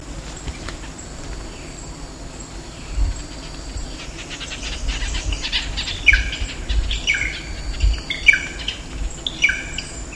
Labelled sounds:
Golden-bellied White-eye (Zosterops uropygialis)
- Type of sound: call
- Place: Kei Kecil, (Taman Angrek, near Desidula), Indonesia
- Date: 1998-03-28
- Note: Previously published on AVoCet as AV5744. Certainty: 100%. ID determined by: seen. GPS: estimate from Google Earth. Habitat: at the edge of a swampy area